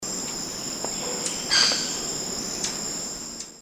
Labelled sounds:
Black-necked Red Cotinga (Phoenicircus nigricollis)
- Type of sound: call
- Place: São Gabriel da Cachoeira, Amazonas, Brazil
- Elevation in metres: 70
- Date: 1999-09-20 10:10